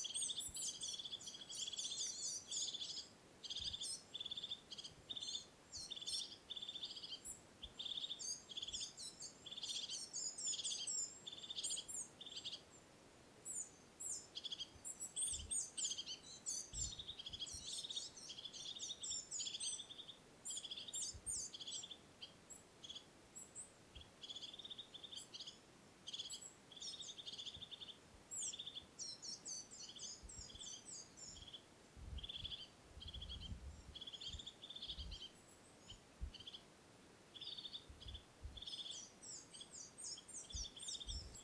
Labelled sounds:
European Crested Tit (Lophophanes cristatus)
- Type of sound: song